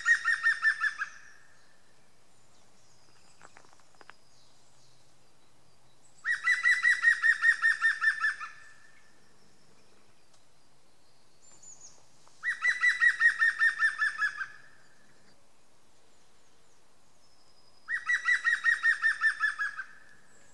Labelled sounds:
European Green Woodpecker (Picus viridis)
- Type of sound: song